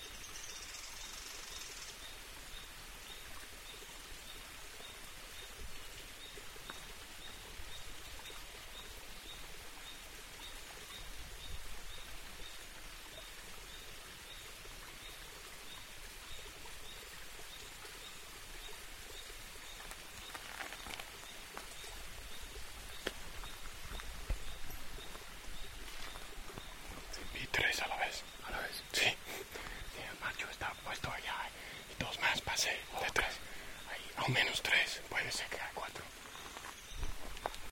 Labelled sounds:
Yellow-headed Manakin (Chloropipo flavicapilla)
- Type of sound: song